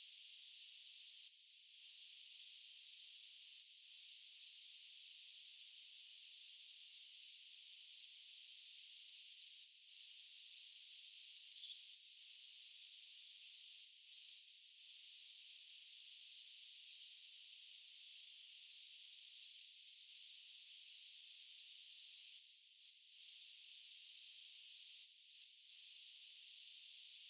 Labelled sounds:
European Robin (Erithacus rubecula)
- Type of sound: call